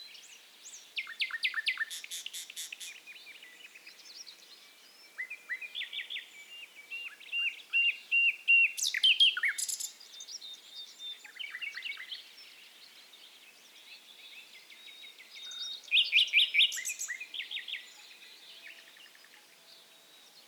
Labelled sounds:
Common Nightingale (Luscinia megarhynchos)
- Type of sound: song